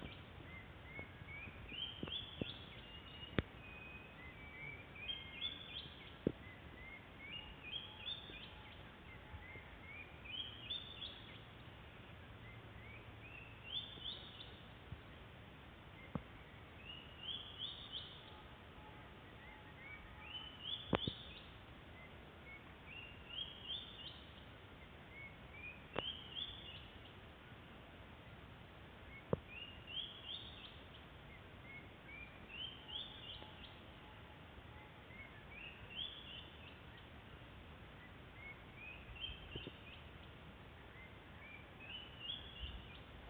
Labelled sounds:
Grey-throated Leaftosser (Sclerurus albigularis)
- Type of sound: song
- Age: adult
- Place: Cristalino Jungle Lodge-Torre 2, Alta Floresta, Mato Grosso, Brazil
- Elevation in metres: 280
- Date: 2021-03-16 17:00
- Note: Terra firme forest, after playback